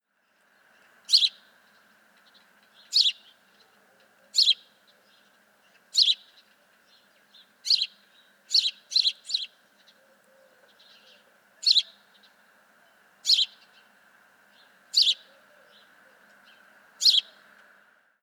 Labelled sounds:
House Sparrow (Passer domesticus)
- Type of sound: call
- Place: Tychy Hetmańska (near Tychy), Tychy, śląskie, Poland
- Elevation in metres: 260
- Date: 2020-03-07 07:26